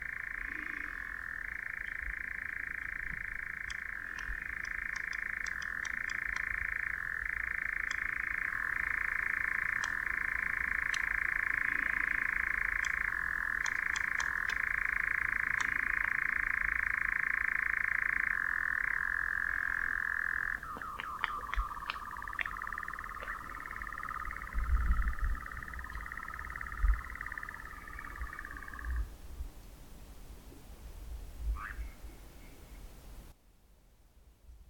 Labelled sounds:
European Nightjar (Caprimulgus europaeus)
- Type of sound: song
- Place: Jockarp, Sölvesborg Municipality, Blekinge län, Sweden
- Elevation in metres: 20
- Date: 2019-06-20 23:00
- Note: Recording made in the forest above Jockarp (NW of location dot). Two birds heard in suitable habitat for nesting. Recording normalized to -3dB and high-pass filter applied to reduce low frequency background noise from traffic